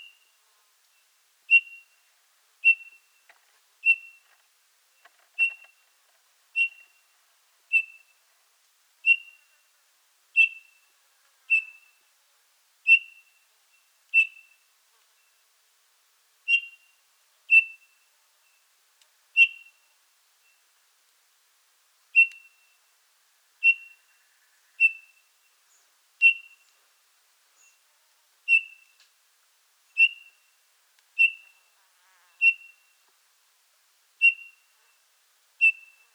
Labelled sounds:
Townsend's Solitaire (Myadestes townsendi)